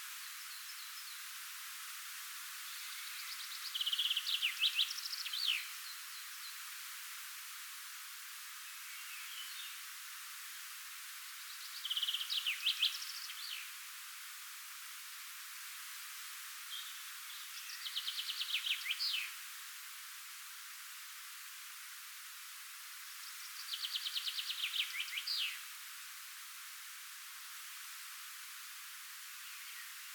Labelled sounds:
Common Chaffinch (Fringilla coelebs)
- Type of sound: song